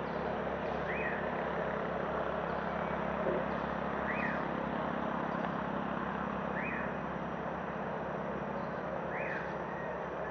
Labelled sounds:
Pauraque (Nyctidromus albicollis)
- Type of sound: song